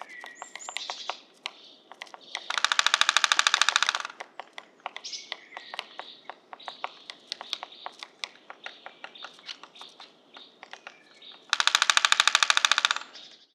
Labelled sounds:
Eurasian Three-toed Woodpecker (Picoides tridactylus)